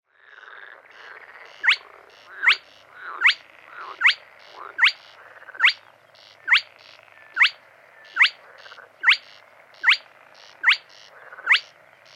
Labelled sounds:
Spotted Crake (Porzana porzana)
- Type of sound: song
- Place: Dvietes paliene, Ilūkstes novads, Latvia
- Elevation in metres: 90
- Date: 2012-06-15 02:15